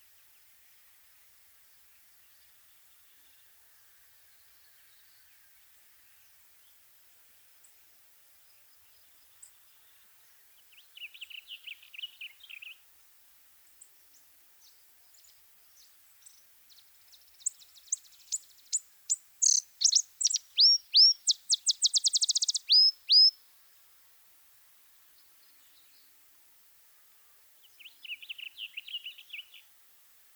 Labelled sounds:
Botteri's Sparrow (Peucaea botterii)